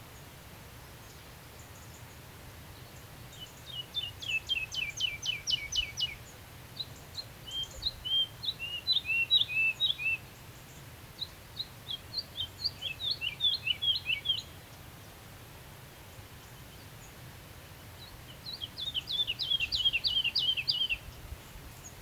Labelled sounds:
Woodlark (Lullula arborea)
- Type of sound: song